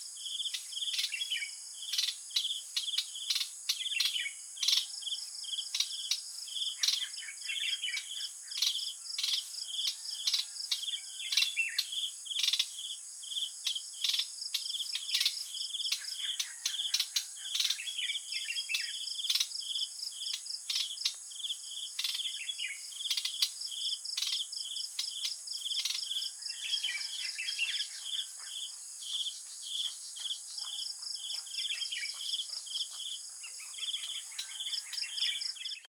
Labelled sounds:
Oriental Reed Warbler (Acrocephalus orientalis)